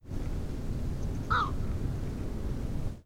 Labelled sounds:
Eurasian Bittern (Botaurus stellaris)
- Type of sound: nocturnal flight call
- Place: Nordfriesland (near List), Schleswig-Holstein, Germany
- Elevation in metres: 10
- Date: 2021-10-09 21:00